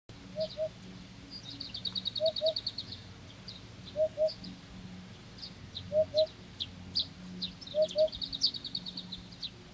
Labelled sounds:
Eurasian Hoopoe (Upupa epops)
- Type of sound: song
- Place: Dahme-Spreewald (near Heidesee), Brandenburg, Germany
- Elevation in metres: 40
- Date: 2018-05-17 08:53